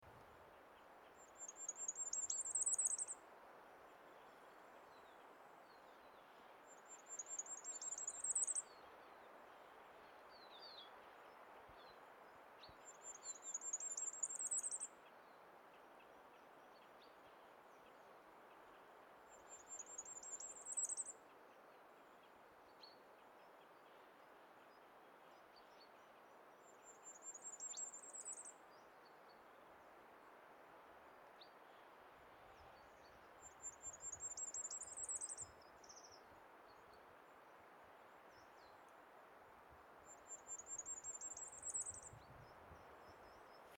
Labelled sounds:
Common Firecrest (Regulus ignicapilla)
- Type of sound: song
- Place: Sierra de Béjar (near Candelario), Salamanca, Castilla y León, Spain
- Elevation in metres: 1240
- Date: 2022-02-03 12:30